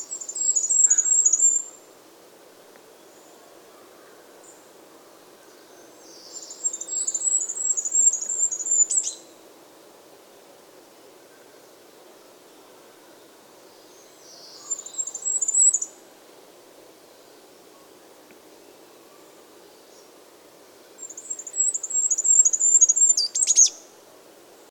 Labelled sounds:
Goldcrest (Regulus regulus)
- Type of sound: song